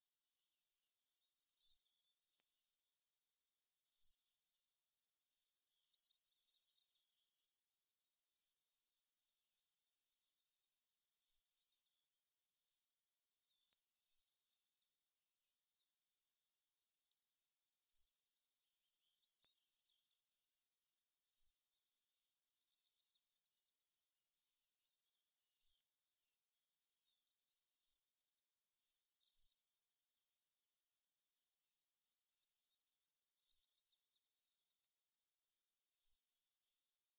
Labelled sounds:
Rock Bunting (Emberiza cia)
- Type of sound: call